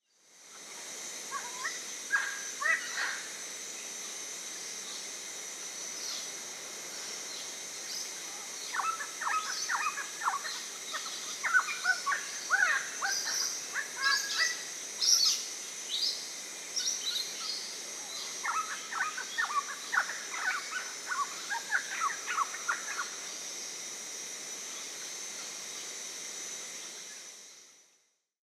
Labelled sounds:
Hornbill Friarbird (Philemon yorki)
- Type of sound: song
- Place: Russell River NP, Queensland, Australia
- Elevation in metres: 10
- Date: 2020-01-21 08:00